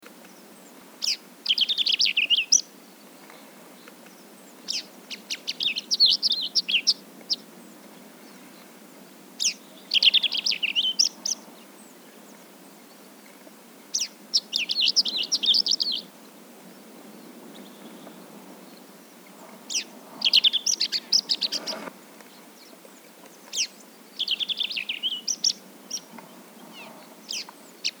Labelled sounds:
Pied Wheatear (Oenanthe pleschanka)
- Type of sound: song
- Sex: male
- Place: Gobi Gurvansaikhan National Park, Khankhongor, Umnugovi, Mongolia
- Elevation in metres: 2300
- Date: 2013-05-11 09:00